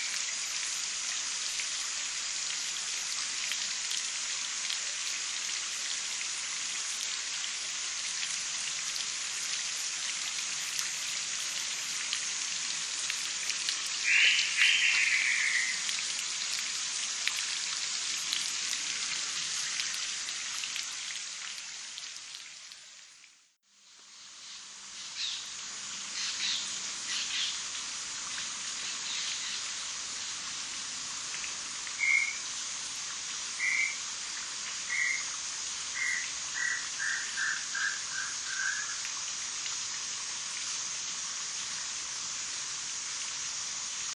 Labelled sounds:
Tataupa Tinamou (Crypturellus tataupa)